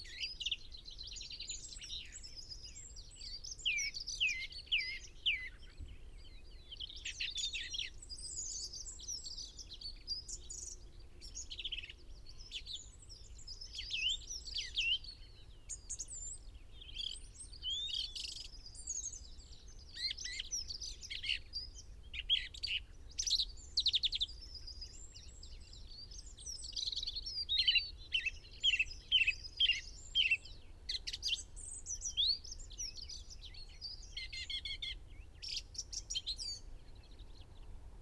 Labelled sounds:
Song Thrush (Turdus philomelos)
- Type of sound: song